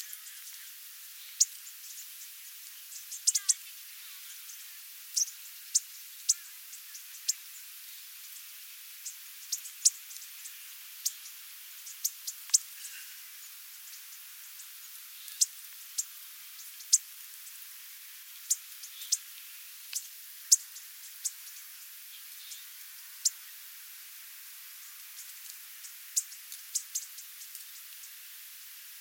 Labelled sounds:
American Bushtit (Psaltriparus minimus)
- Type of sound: call
- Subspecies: californicus
- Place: Zion National Park (near Springdale), Washington County, Utah, United States
- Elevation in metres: 1400
- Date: 2020-01-01 09:30